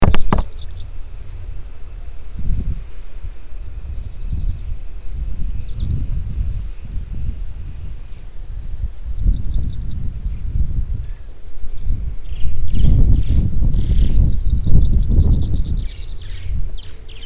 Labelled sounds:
Greater Yellow Finch (Sicalis auriventris)
- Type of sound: song
- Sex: male
- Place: Cerro Curamalal (Serranías de Ventania), Pdo. Saavedra, Pcia. Buenos Aires, Argentina
- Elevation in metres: 956
- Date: 2015-11-30 10:00
- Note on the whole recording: Sicalis holmbergi: Ind 3 BLL483-00. Lopez-Lanus (2017) A new species of Yellow-Finch (Traupidae: Sicalis) from